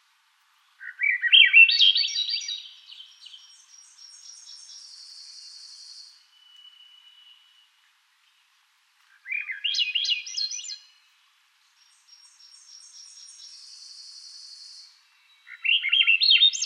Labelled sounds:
Swainson's Thrush (Catharus ustulatus)
- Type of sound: song